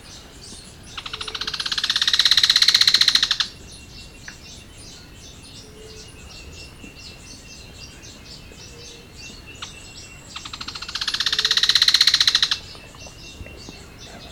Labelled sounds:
Flammulated Treehunter (Thripadectes flammulatus)
- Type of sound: song